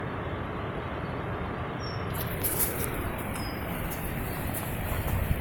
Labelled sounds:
Pygmy Cupwing (Pnoepyga pusilla)
- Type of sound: call
- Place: Munsyari, Pithoragarh, Uttarakhand, India
- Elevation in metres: 2200
- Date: 2019-03-31 10:30